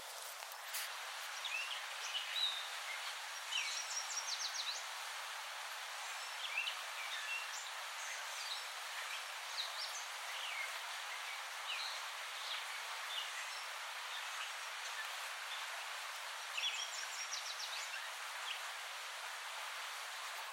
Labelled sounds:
Grey Catbird (Dumetella carolinensis)
- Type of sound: song
- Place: Vienna (near North Bay), Oneida County, New York, United States
- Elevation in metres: 130
- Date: 2019-05-23 17:30
- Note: Recording filtered below 500 Hz and amplified Jumbled call/song notes from a bird low in woods along creek. Yellow Warbler in background